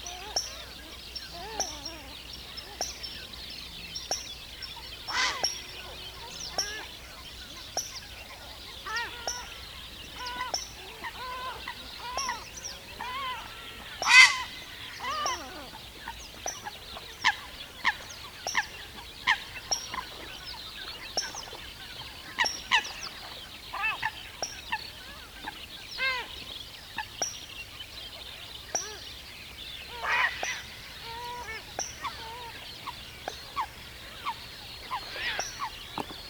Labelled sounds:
Eurasian Coot (Fulica atra)